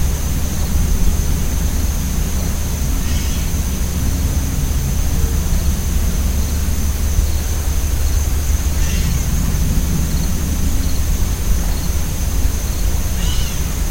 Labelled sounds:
Grey Catbird (Dumetella carolinensis)
- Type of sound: call